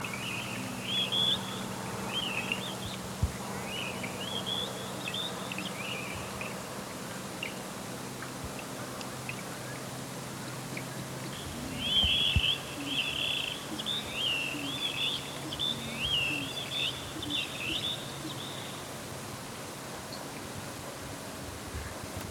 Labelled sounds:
Plumbeous Rail (Pardirallus sanguinolentus)
- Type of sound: ID certainty 100%. (Archiv. tape 380 side A track 36 seq. A)